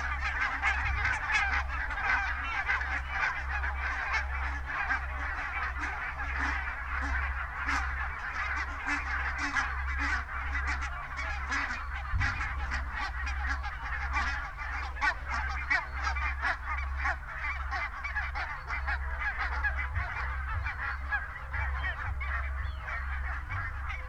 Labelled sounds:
Barnacle Goose (Branta leucopsis)